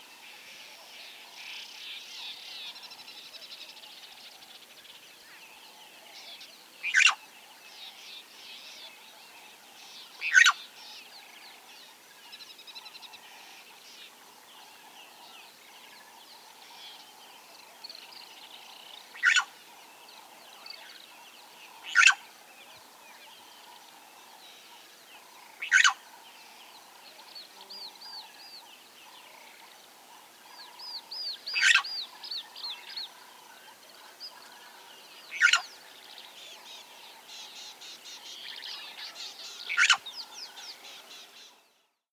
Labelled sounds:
Burchell's Starling (Lamprotornis australis)
- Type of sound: call